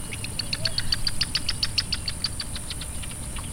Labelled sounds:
Northern Jacana (Jacana spinosa)
- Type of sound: call
- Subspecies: spinosa
- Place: Guarumal, Alanje, Provincia de Chiriquí, Panama
- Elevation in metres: 0
- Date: 2018-07-12 08:23
- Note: Individual female. Responded to playback, sexed by large size and shape when compared to nearby males. Small wetland within cattle pasture